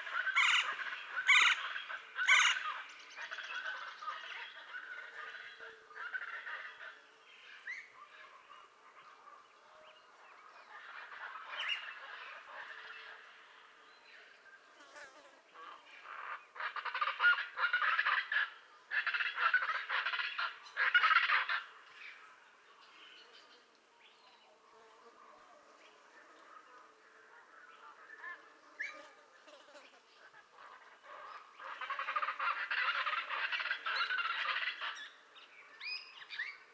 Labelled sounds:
Rufous-bellied Chachalaca (Ortalis wagleri)
- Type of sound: song